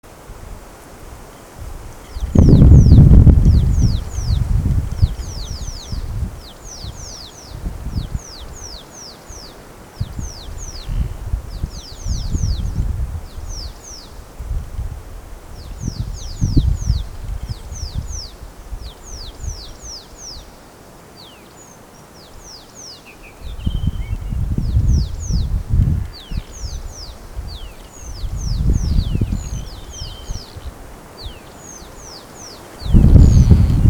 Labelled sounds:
Chinese Penduline Tit (Remiz consobrinus)
- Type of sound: call, song
- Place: Khasanskiy rayon, Primorskiy kray, Russian Federation
- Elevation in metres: 130
- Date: 2015-05-11 10:00